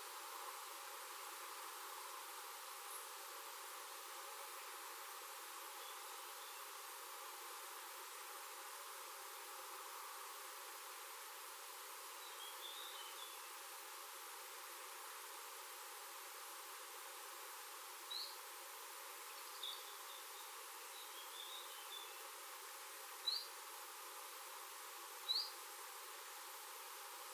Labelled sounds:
Common Chiffchaff (Phylloscopus collybita)
- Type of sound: call